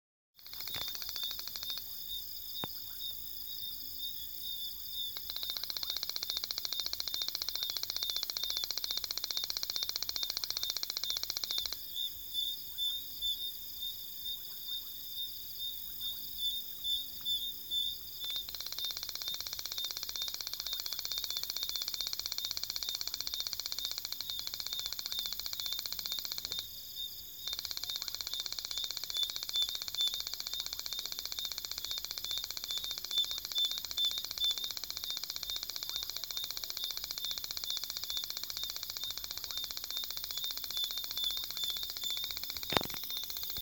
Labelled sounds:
Striped Crake (Aenigmatolimnas marginalis)
- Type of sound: call
- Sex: female
- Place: Temba, Bojanala, North West, South Africa
- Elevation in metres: 1057
- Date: 2017-02-11 21:00
- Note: The recording has not been modified or edited. The calling bird was in an ephemeral pan adjacent the road. Summer rains had freshened up the vegetation; not at its most lush but sufficient to conceal the bird. We flushed a male bird. The calling bird was female. To see the bird we waded into knee-deep water. The bird submerged itself in the water when it felt threatened. The bird did not respond to the commercial call we had on hand but responded aggressively to it's own call which we recorded. A fairly full moon at 9 pm provided sufficient light to see the male bird and it to see us